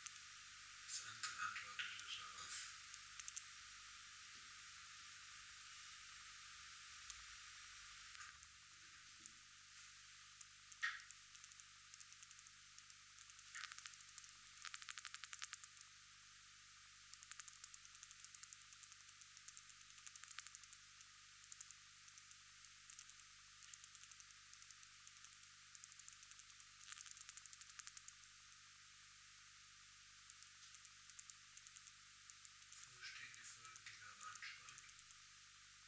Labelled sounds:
Sickle-bearing Bush-cricket (Phaneroptera falcata)
- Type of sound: calling song